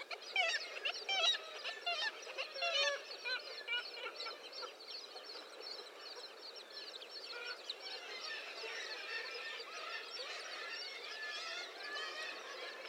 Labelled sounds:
Black-legged Kittiwake (Rissa tridactyla)
- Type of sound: call